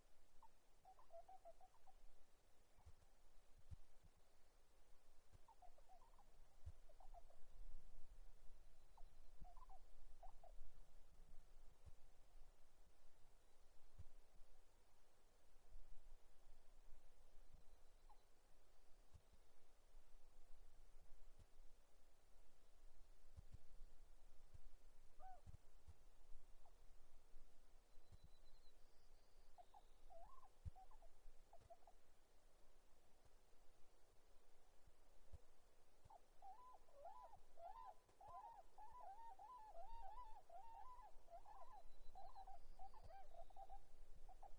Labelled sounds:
Tundra Swan (Cygnus columbianus)
- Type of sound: call